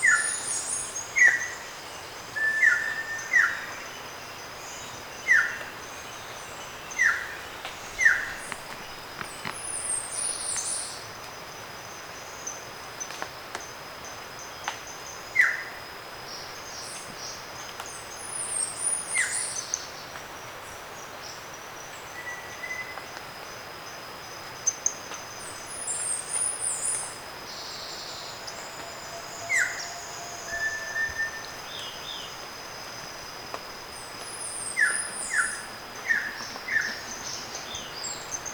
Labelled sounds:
Subtropical Cacique (Cacicus uropygialis)
- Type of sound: song